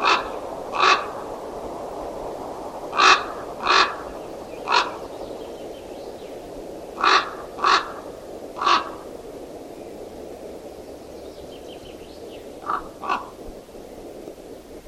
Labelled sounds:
Northern Raven (Corvus corax)
- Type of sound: call